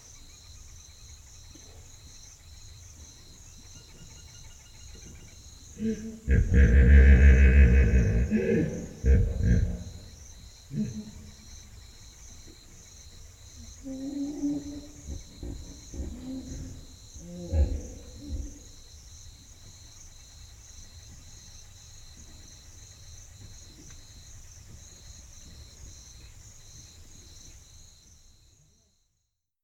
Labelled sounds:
Three-banded Courser (Rhinoptilus cinctus)